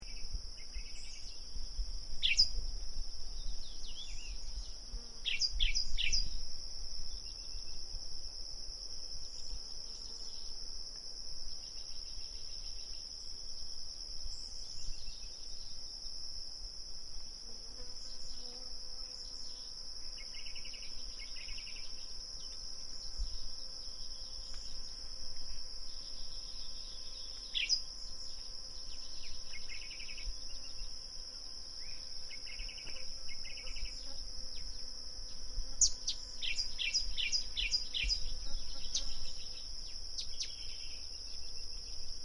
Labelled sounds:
Large Tree Finch (Camarhynchus psittacula)
- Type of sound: song
- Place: Los Gemelos, Santa Cruz, Galapagos, Ecuador
- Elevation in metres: 480
- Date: 2011-04-02 08:40